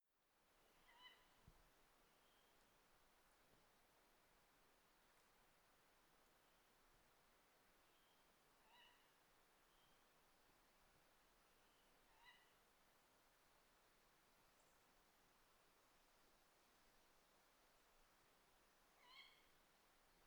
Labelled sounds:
Tawny Owl (Strix aluco)
- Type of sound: alarm call, call
- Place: Opština Kolašin, Montenegro
- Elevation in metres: 1600
- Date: 2018-10-08 06:00